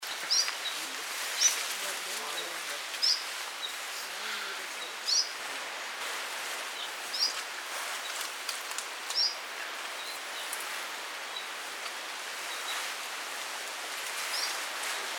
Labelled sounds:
Akekee (Loxops caeruleirostris)
- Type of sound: call
- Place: Alaka'i Swamp trail, Kaua'i, Hawaii, United States
- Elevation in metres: 1100
- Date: 2014-04-08 10:00
- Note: Natural calls from an unseen bird (perhaps same as in XC174953) in canopy over us of low mostly-native forest on ridge. Wind. Talking edited out